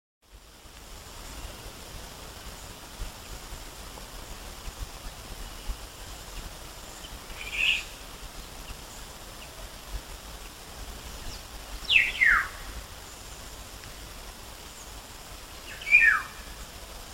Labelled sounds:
Eurasian Golden Oriole (Oriolus oriolus)
- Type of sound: call, song
- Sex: female, male
- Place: Borovata gora, Strelcha, Pazardzhik Province, Bulgaria
- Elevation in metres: 480
- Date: 2015-07-19 19:40